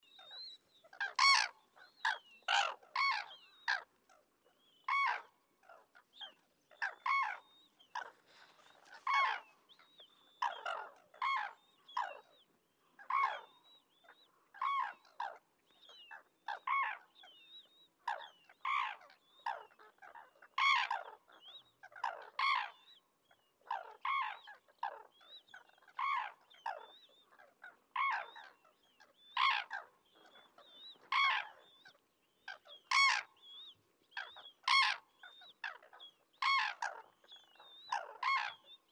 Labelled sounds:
Red-crowned Crane (Grus japonensis)
- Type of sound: alarm call, call
- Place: Kushiro, Japan
- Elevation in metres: 40
- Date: 2015-01-20 14:00